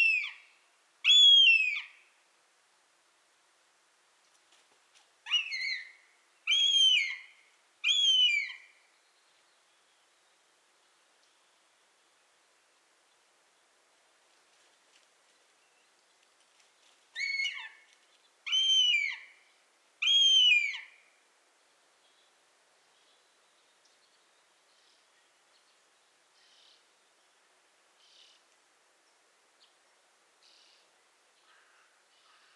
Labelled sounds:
Northern Goshawk (Accipiter gentilis)
- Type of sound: begging call